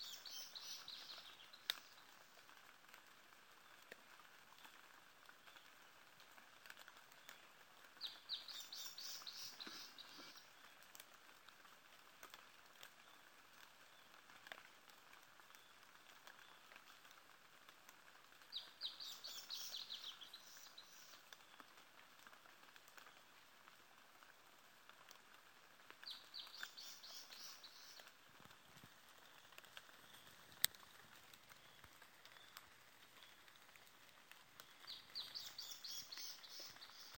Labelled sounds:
Streak-headed Antbird (Drymophila striaticeps)
- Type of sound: song